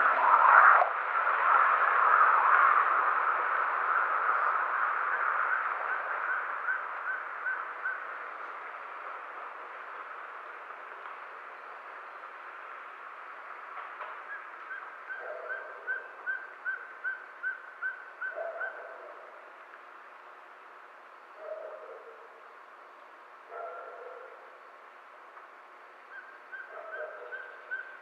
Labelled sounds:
Ferruginous Pygmy Owl (Glaucidium brasilianum)
- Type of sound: song